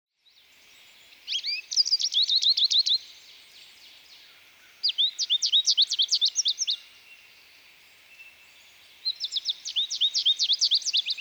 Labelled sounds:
American Goldfinch (Spinus tristis)
- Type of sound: song
- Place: Baxter's Hollow, Sauk County, Wisconsin, United States
- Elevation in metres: 340
- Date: 2011-05-18 06:19